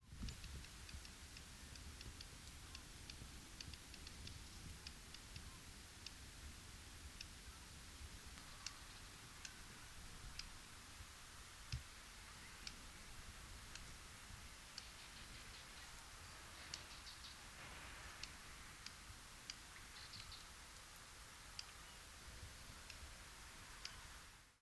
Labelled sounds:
Black Redstart (Phoenicurus ochruros)
- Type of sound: call
- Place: Bay of Cádiz (near Poblado de Sancti Petri), Cádiz, Andalucía, Spain
- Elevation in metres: 10
- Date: 2024-01-20 10:00
- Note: little flock in pine forest